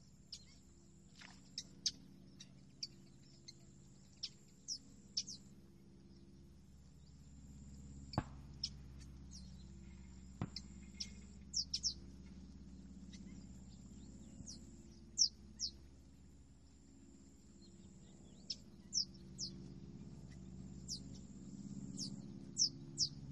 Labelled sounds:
Black-headed Weaver (Ploceus melanocephalus)